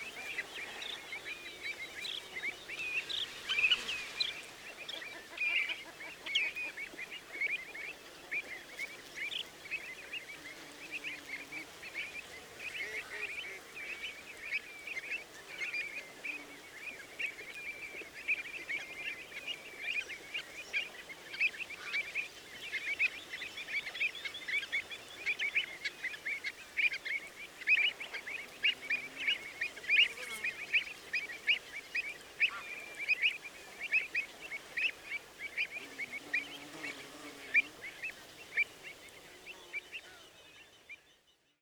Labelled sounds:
Pied Avocet (Recurvirostra avosetta)